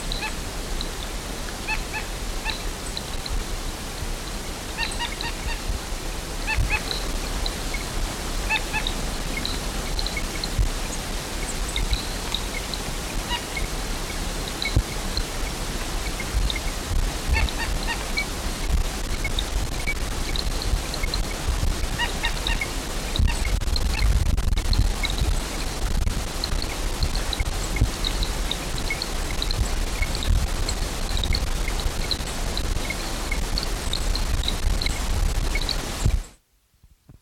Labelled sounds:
Grey-breasted Mountain Toucan (Andigena hypoglauca)
- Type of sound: song